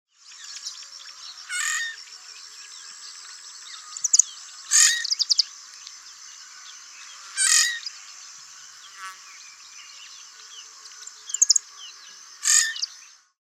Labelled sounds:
Marsh Widowbird (Euplectes hartlaubi)
- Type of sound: call
- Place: Kalwelwa area, Mwinilunga, North-Western province, Zambia
- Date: 2019-09-20 18:00